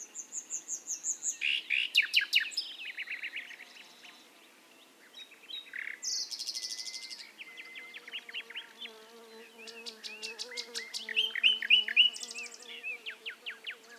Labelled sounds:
Common Nightingale (Luscinia megarhynchos)
- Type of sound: song